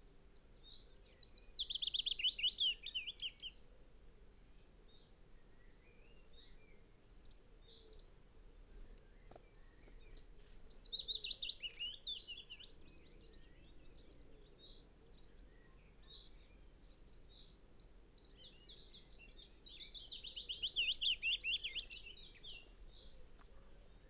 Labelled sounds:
Willow Warbler (Phylloscopus trochilus)
- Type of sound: song